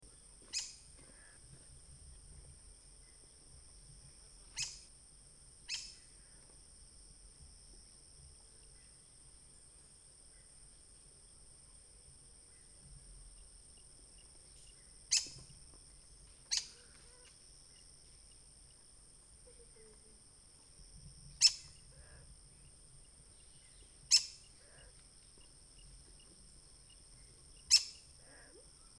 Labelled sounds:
Squirrel Cuckoo (Piaya cayana)
- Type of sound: call
- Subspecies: mexicana
- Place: Rancho Tierra Colorada, Mexico
- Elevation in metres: 800
- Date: 2021-11-10 18:00